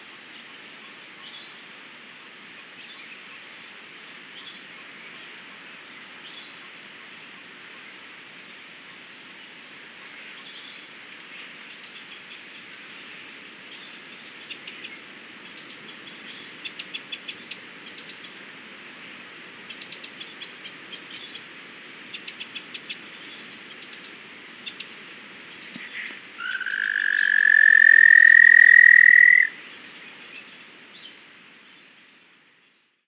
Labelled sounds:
Scaly-throated Honeyguide (Indicator variegatus)
- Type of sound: song